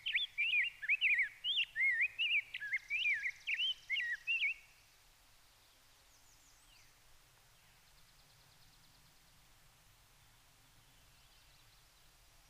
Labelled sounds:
Rose-breasted Grosbeak (Pheucticus ludovicianus)
- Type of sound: song